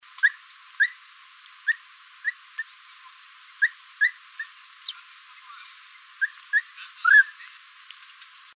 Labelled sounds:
Least Nighthawk (Chordeiles pusillus)
- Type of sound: call
- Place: Ciudad Pérdida/ Puerto Santander, Amazonas, Colombia
- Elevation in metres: 320
- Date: 2022-02-17 12:00
- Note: vocalizacion generada por perturbacion accidental